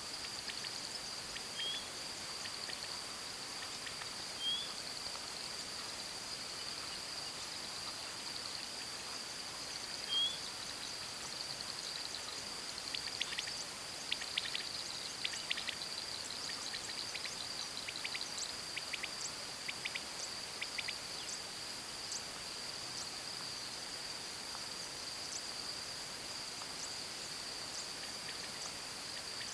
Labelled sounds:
Common Quail (Coturnix coturnix)
- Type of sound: song